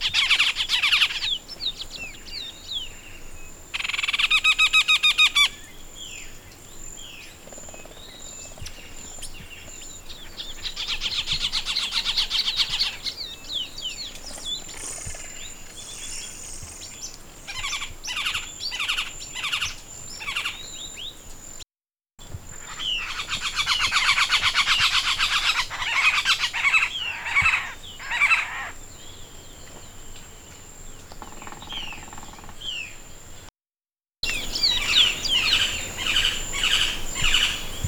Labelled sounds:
Yellow-tufted Woodpecker (Melanerpes cruentatus)